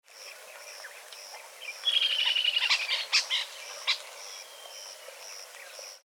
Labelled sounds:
Spectacled Weaver (Ploceus ocularis)
- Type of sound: song
- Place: Lake Mburo National Park, Kiruhura, Western Region, Uganda
- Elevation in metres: 1300
- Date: 2015-02-23 07:35
- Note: See XC241608. Habitat: accacia savanna